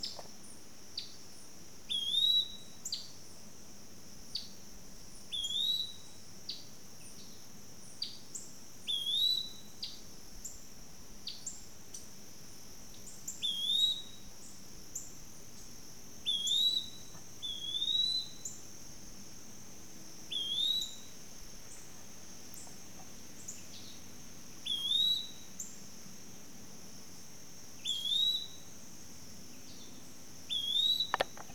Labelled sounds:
Eastern Wood Pewee (Contopus virens)
- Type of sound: call
- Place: Caryville, Campbell County, Tennessee, United States
- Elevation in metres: 850
- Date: 2018-08-07 08:00